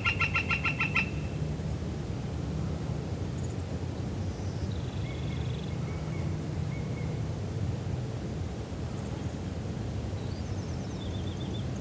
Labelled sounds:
Northern Flicker (Colaptes auratus)
- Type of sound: call